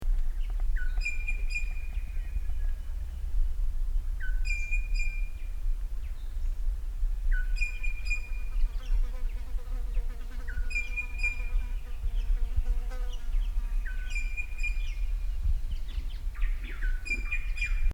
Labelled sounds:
Crimson Rosella (Platycercus elegans)
- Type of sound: song
- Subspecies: elegans
- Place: Mogo Creek, Yengo National Park, New South Wales, Australia
- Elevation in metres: 240